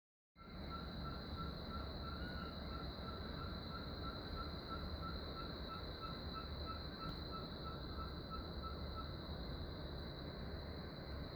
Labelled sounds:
Ferruginous Pygmy Owl (Glaucidium brasilianum)
- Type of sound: song
- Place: Parque Nacional Iguazú, Misiones, Argentina
- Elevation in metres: 190